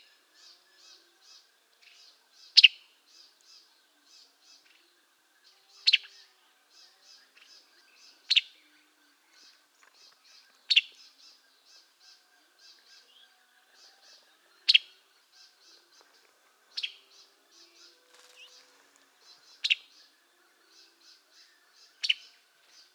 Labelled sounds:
Summer Tanager (Piranga rubra)
- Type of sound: call